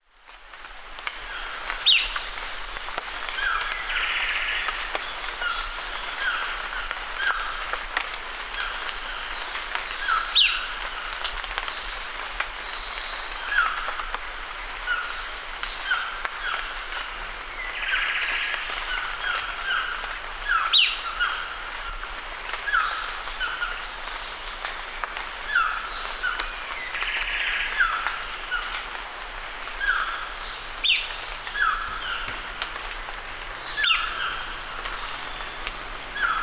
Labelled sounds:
Yellow-throated Spadebill (Platyrinchus flavigularis)
- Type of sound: song
- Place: Wild Sumaco Lodge, Cantón Archidona, Napo, Ecuador
- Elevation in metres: 1500
- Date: 2024-03-06 08:01